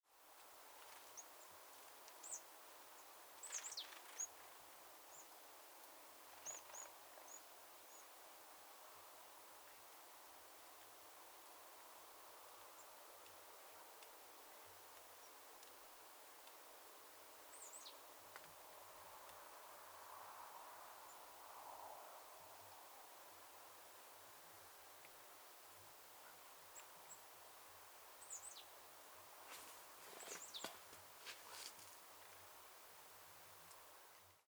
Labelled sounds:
Marsh Tit (Poecile palustris)
- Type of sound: call, call (long distance contact)
- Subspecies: stagnatilis
- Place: Smolnik, Bieszczady Mountains, Poland
- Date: 2010-01-01 13:00